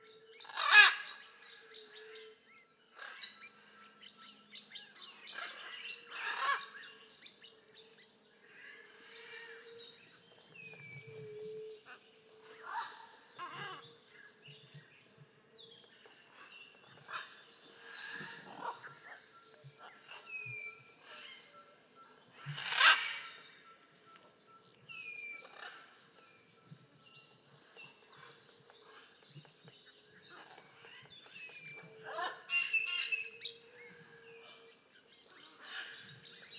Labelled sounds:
Military Macaw (Ara militaris)
- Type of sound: call